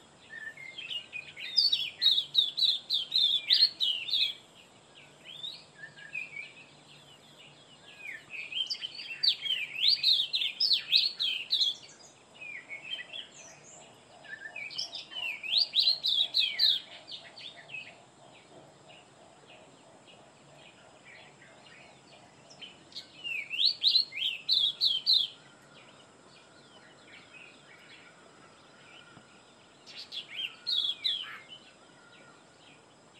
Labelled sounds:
Cape White-eye (Zosterops virens)
- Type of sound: song
- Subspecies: atmorii
- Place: Grahamstown, Western District, Eastern Cape, South Africa
- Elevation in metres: 600
- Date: 2017-01-17 05:00
- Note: Bird heard calling first in the dawn chorus in a thickly wooded suburban garden in mid summer